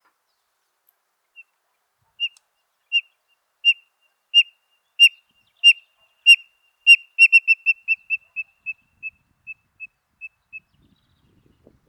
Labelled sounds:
Spotted Nothura (Nothura maculosa)
- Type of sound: song
- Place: Marília, Marília, São Paulo, Brazil
- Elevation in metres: 480
- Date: 2018-09-04 16:30